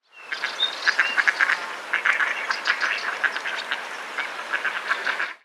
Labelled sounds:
Mallard (Anas platyrhynchos)
- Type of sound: call
- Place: Benahavís, Málaga, Andalucía, Spain
- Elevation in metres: 160
- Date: 2016-03-09 09:00